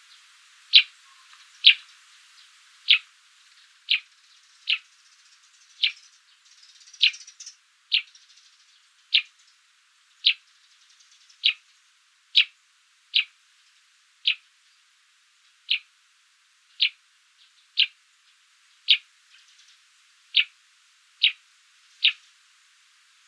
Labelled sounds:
Eurasian Tree Sparrow (Passer montanus)
- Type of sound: call
- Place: Tadten, Neusiedl am See, Burgenland, Austria
- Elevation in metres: 110
- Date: 2019-06-21 15:00